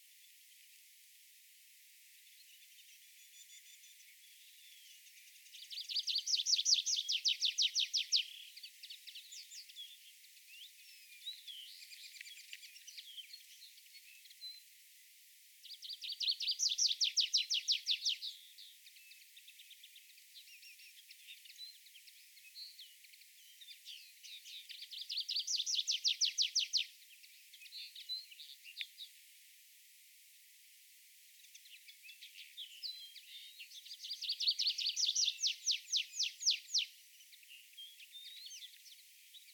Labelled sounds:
Tree Pipit (Anthus trivialis)